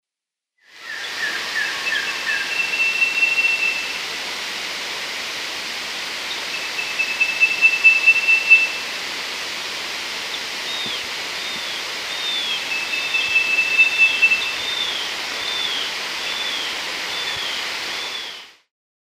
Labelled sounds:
Papuan Treecreeper (Cormobates placens)
- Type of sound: song
- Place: Below Tari Gap, Southern Highlands Province, Papua New Guinea
- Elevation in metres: 2500
- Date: 1993-10-07 09:30